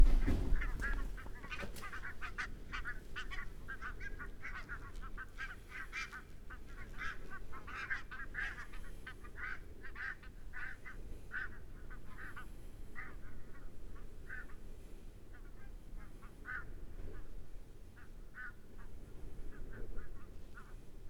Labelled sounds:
Barnacle Goose (Branta leucopsis)
- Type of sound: call, flight call
- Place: Caerlaverock, Dumfries and Galloway, Scotland, United Kingdom
- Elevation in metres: 10
- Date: 2022-01-28 13:00
- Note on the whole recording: Barnacle geese calls ... dpa 4060s in parabolic to MixPre3 ... not edited ... background noise ... from a hide